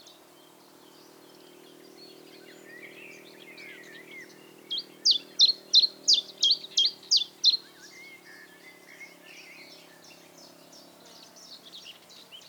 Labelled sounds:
Common Chiffchaff (Phylloscopus collybita)
- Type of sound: song